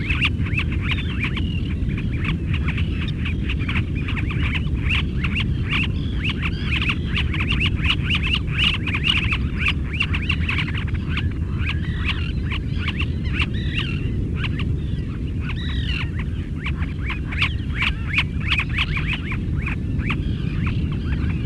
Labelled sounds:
Semipalmated Plover (Charadrius semipalmatus)
- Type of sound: call